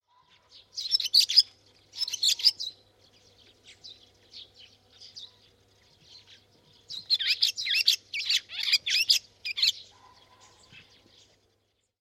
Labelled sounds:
Barn Swallow (Hirundo rustica)
- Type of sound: song
- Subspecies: gutturalis
- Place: Muraviovka Park, Russian Federation
- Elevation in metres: 120
- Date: 2016-05-17 07:15